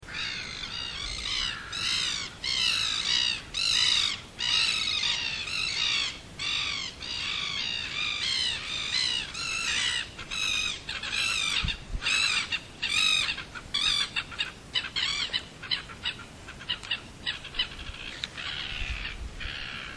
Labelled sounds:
Brown-hooded Gull (Chroicocephalus maculipennis)
- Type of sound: call
- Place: Banhado do Maçarico, Rio Grande, Rio Grande do Sul, Brazil
- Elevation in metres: 6
- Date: 2012-08-10 9:00
- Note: Some 20 birds in flight over sawgrass/bulrush wetland; pre-breeding scholding